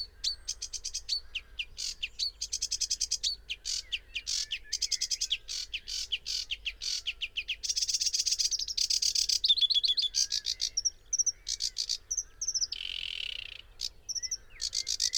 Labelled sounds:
Sedge Warbler (Acrocephalus schoenobaenus)
- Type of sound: song